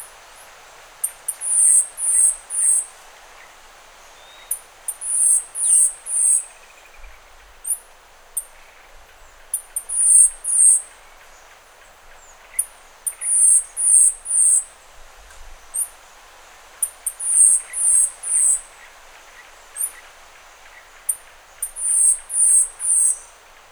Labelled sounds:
Pectoral Sparrow (Arremon taciturnus)
- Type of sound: canto